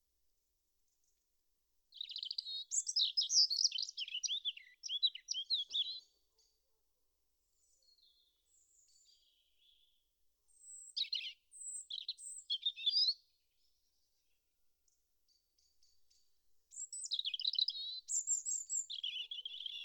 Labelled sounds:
European Robin (Erithacus rubecula)
- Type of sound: song